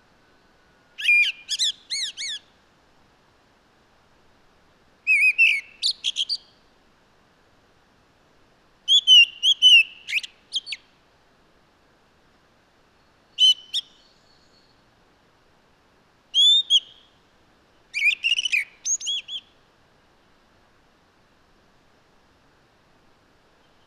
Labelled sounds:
Grey-winged Blackbird (Turdus boulboul)
- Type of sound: song